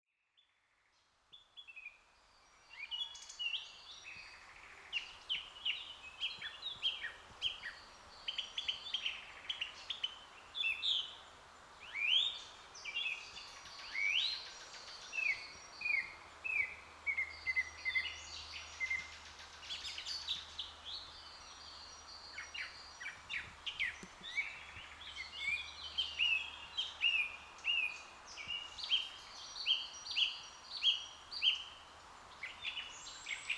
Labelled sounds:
Song Thrush (Turdus philomelos)
- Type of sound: song
- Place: Vallès Oriental (near Gallecs), Barcelona, Catalunya, Spain
- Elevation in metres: 100
- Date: 2022-04-22 13:30